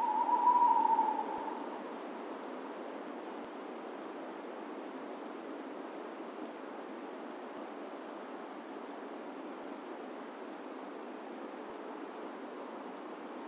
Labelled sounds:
Tawny Owl (Strix aluco)
- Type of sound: call